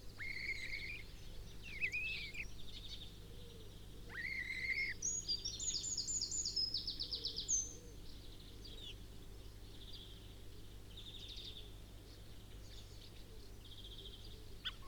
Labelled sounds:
Common Starling (Sturnus vulgaris)
- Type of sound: call